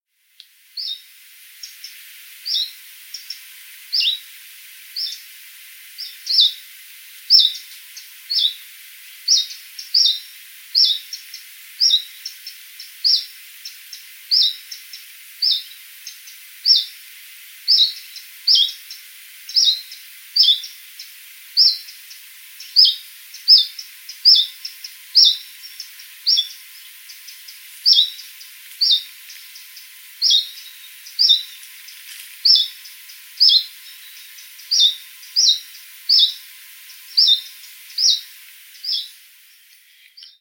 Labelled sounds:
Common Chiffchaff (Phylloscopus collybita)
- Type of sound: call, calls `sweee` and `pia`
- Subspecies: collybita
- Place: Eriskircher Ried FN, Bodenseekreis, Friedrichshafen, Baden-Württemberg, Germany
- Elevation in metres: 400
- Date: 2016-08-28 11:00